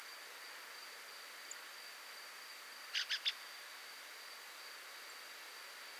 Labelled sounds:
Ring Ouzel (Turdus torquatus)
- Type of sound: nocturnal flight call
- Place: Plaça Vila VNG - Catalunya, Spain
- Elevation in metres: 20
- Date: 2022-10-25 04:49